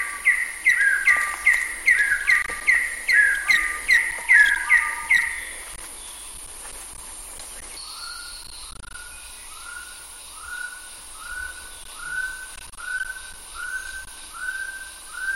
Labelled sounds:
Malayan Partridge (Arborophila campbelli)